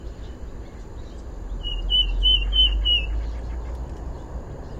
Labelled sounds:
Black-crested Titmouse (Baeolophus atricristatus)
- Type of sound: song
- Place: Rancho Isla, Papantla, Veracruz, Mexico
- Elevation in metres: 180
- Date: 2017-01-22 08:00